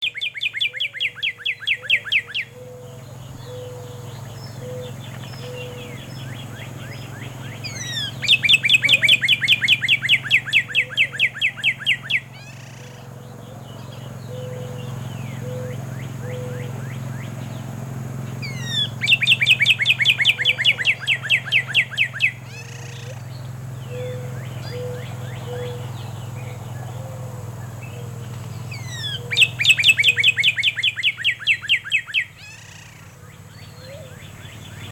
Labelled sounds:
Northern Cardinal (Cardinalis cardinalis)
- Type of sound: song
- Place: Ute Lake State Park, United States
- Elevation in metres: 1200
- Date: 2017-06-09 10:30